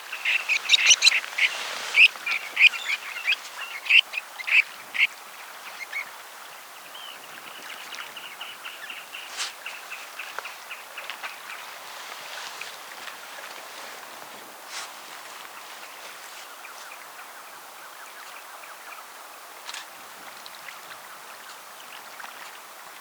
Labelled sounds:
Purple Sandpiper (Calidris maritima)
- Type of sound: call, flight call
- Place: Flatey Island, Iceland
- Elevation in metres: 0
- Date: 2018-07-17 10:00